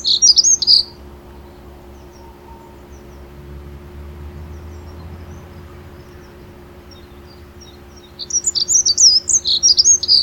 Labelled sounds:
Dunnock (Prunella modularis)
- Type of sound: song